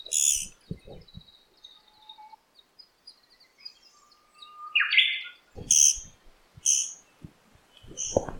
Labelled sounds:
Japanese Pygmy Woodpecker (Yungipicus kizuki)
- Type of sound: call, think it is a call
- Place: Miyake Island - Miakejima, Japan
- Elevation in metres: 50
- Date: 2019-04-08 07:00